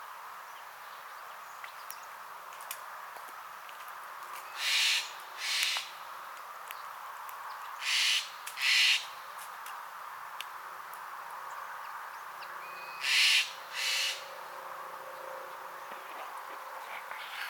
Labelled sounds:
Steller's Jay (Cyanocitta stelleri)
- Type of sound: call
- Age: adult
- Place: Saanich (near Victoria), Capital, British Columbia, Canada
- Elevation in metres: 20
- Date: 2023-02-13 08:30
- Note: Single individual calling while feeding on acorns in tree. At least two other individuals are in nearby trees